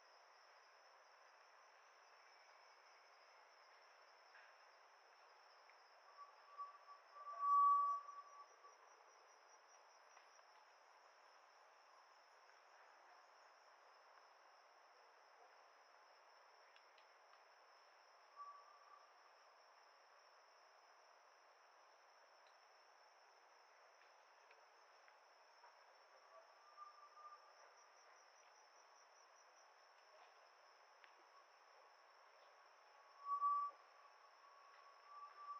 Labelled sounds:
Starred Wood Quail (Odontophorus stellatus)
- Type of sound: song